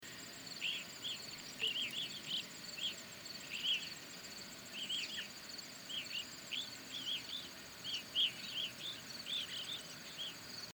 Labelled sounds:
Evening Grosbeak (Hesperiphona vespertina)
- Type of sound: flight call
- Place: Lancy Brook Wetlands Brookline / Mason, Hillsborough County, New Hampshire, United States
- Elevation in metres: 110
- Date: 2020-10-20 11:00